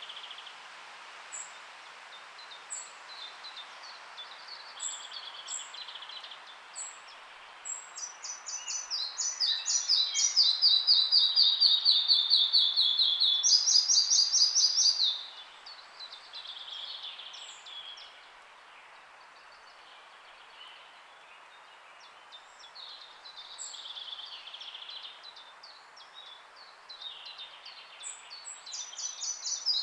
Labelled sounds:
Red-breasted Flycatcher (Ficedula parva)